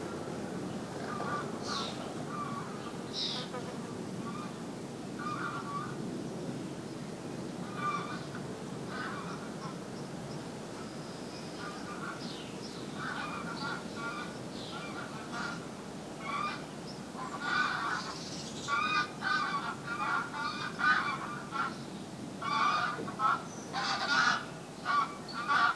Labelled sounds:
Greylag Goose (Anser anser)
- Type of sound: call, flight call, wing beats
- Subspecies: anser
- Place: Knott End-on-Sea, Fylde, Lancashire, England, United Kingdom
- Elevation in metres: 0
- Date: 2017-06-14 09:17